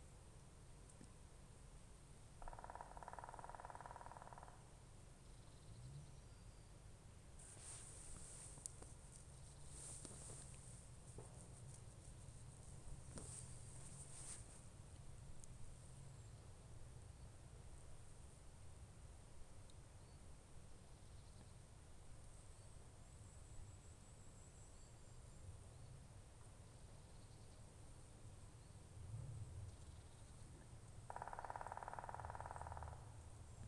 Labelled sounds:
Black Woodpecker (Dryocopus martius)
- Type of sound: drumming